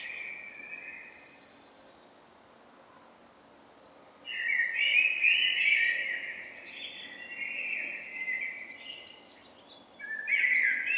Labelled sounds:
Common Blackbird (Turdus merula)